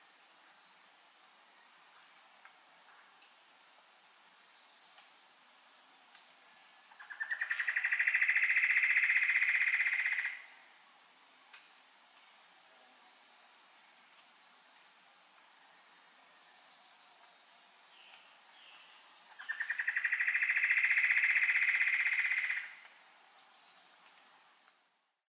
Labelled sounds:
Plumbeous Antbird (Myrmelastes hyperythrus)
- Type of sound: song